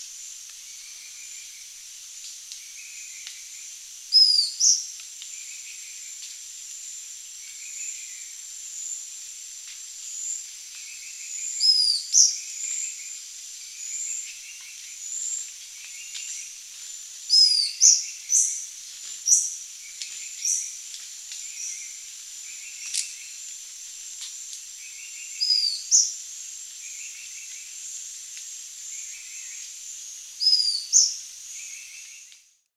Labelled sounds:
Ruddy-tailed Flycatcher (Terenotriccus erythrurus)
- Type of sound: song